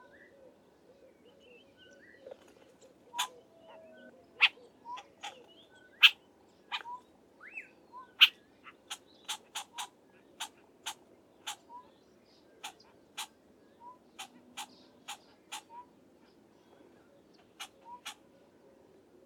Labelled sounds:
Southern Tchagra (Tchagra tchagra)